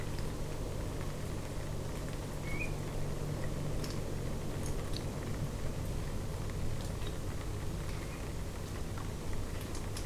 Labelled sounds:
Common Ringed Plover (Charadrius hiaticula)
- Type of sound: flight call, nocturnal flight call
- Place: Great Britain (near Winchester), Hampshire, England, United Kingdom
- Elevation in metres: 40
- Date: 2020-05-04 00:03